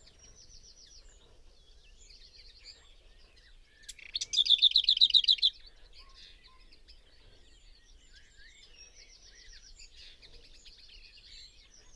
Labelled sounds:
Lesser Whitethroat (Curruca curruca)
- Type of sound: song